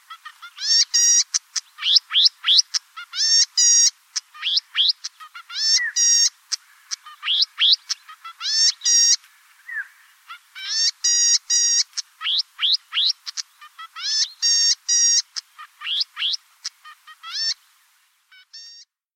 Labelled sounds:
Lazy Cisticola (Cisticola aberrans)
- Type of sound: call
- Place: Southwell, near Kenton on Sea, Eastern Cape, South Africa
- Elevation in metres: 200
- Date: 2017-05-17 09:20